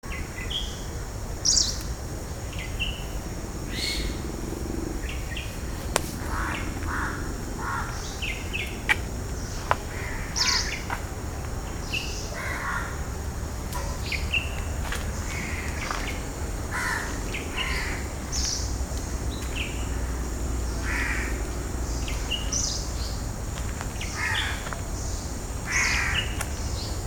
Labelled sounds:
Green Warbler (Phylloscopus nitidus)
- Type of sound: call
- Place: Bardez (near Calangute), North Goa, Goa, India
- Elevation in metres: 10
- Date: 2013-12-01 05:30